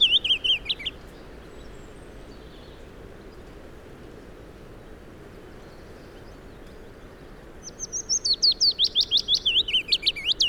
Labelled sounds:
Willow Warbler (Phylloscopus trochilus)
- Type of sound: song